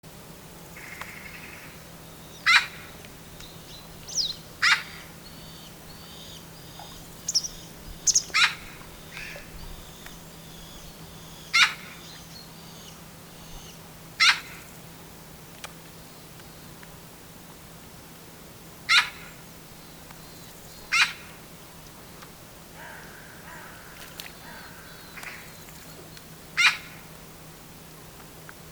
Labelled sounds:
Eurasian Magpie (Pica pica)
- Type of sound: call
- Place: Yurinskiy Rayon, Mari El Republic, Russian Federation
- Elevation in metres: 70
- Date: 2019-08-21 10:30